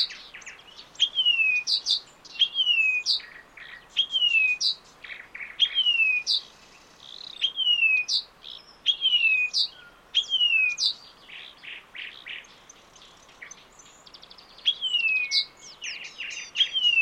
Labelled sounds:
Blyth's Reed Warbler (Acrocephalus dumetorum)
- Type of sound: song